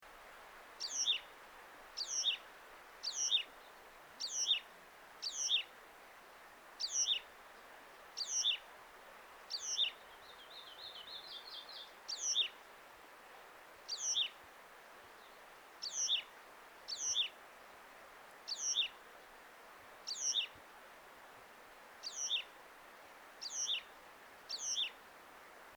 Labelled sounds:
Hutton's Vireo (Vireo huttoni)
- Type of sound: song
- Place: Pinery Canyon Rd dispersed camping, Cochise County, Arizona, United States
- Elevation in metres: 1700
- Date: 2015-04-05 07:30
- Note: Natural vocalizations. Recording amplified with Audacity